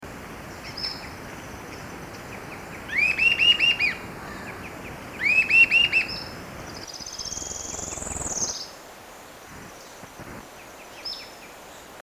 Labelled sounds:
Sibilant Sirystes (Sirystes sibilator)
- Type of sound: song
- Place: Misiones; Parque Nacional Iguazu, Argentina
- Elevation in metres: 190
- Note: Previously published on AVoCet as AV8024. Certainty: 100%. ID determined by: not specifically indicated; recordist normally sees birds recorded and indicates if any question. GPS: Google Earth